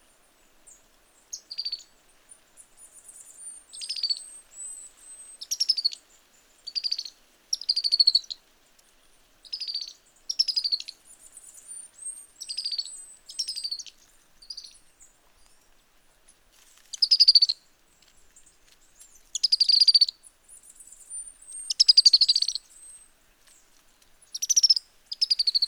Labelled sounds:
Marcapata Spinetail (Cranioleuca marcapatae)
- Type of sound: song